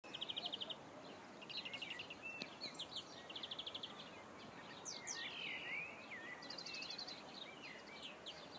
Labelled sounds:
European Greenfinch (Chloris chloris)
- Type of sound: song
- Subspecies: chloris
- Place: Fiume Entella, Lavagna (GE), Italy
- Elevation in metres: 10
- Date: 2016-05-25 16:30
- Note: Bird singing from a tree alongside the river